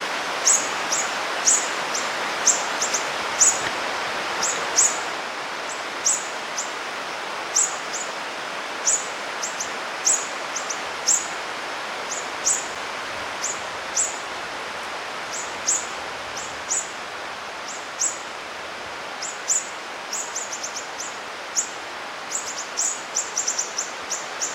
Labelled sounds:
Sumatran Bulbul (Ixos sumatranus)
- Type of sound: call
- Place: Tapan Road, West Sumatra, Sumatra, Indonesia
- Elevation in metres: 1100
- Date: 2009-08-30